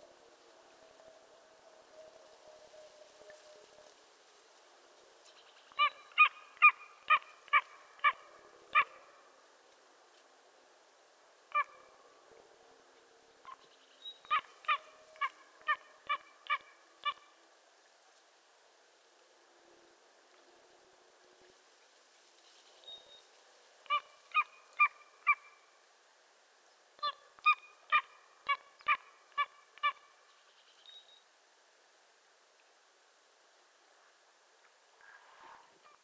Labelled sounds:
Pied-billed Grebe (Podilymbus podiceps)
- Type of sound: alarm call